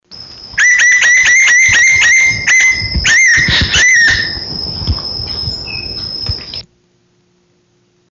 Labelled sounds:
Subtropical Cacique (Cacicus uropygialis)
- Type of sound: song
- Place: ACP Abra Patricia-Alto Nieva, San Martín, Peru
- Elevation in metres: 2000
- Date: 2006-06-01 10:00